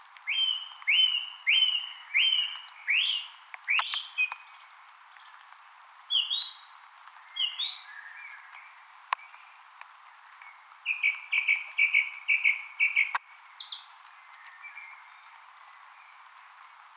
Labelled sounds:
Song Thrush (Turdus philomelos)
- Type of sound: song